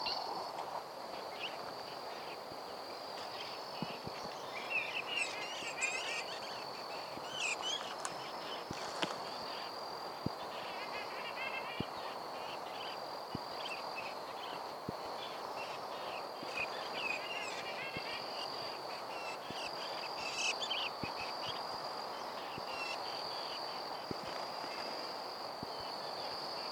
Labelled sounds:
Brown-capped Fantail (Rhipidura diluta)
- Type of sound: song
- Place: Kelimutu, Kabupaten Ende, Nusa Tenggara Timur, Indonesia
- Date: 1998-08-25